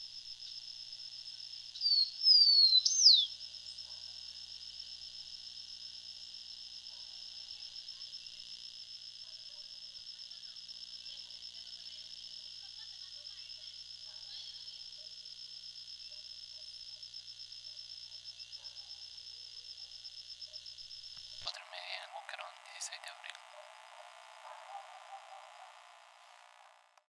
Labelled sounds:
Rufous-collared Sparrow (Zonotrichia capensis)
- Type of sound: song